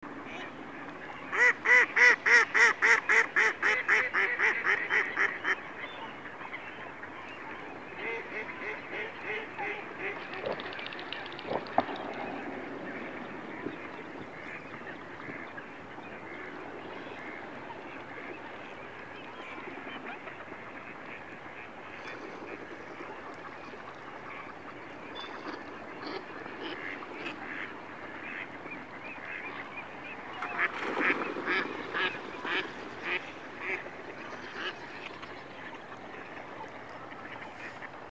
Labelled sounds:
Mallard (Anas platyrhynchos)
- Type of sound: call
- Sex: female
- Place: Arles, Bouches-du-Rhone, Provence-Alpes-Côte d'Azur, France
- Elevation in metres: 0
- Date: 1992-12-13